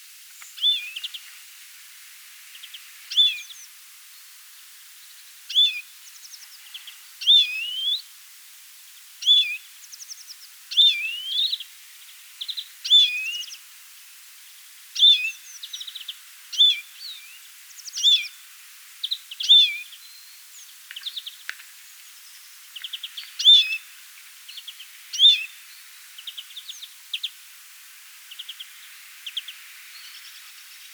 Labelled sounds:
European Greenfinch (Chloris chloris)
- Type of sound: call
- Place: Malzéville, Meurthe-et-Moselle, Grand Est, France
- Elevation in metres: 380
- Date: 2017-01-15 09:00